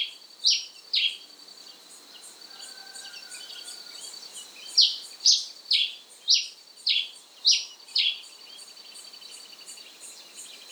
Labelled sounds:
Red Pileated Finch (Coryphospingus cucullatus)
- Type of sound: dawn song